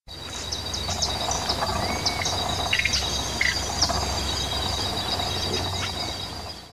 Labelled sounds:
Ochre-faced Tody-Flycatcher (Poecilotriccus plumbeiceps)
- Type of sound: song
- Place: Alrededores Paso Centurión, Cerro Largo, Uruguay
- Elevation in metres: 70
- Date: 2012-03-13 08:30